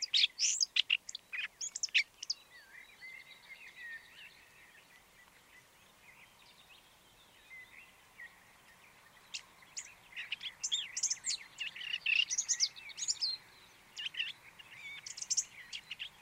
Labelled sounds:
Red-backed Shrike (Lanius collurio)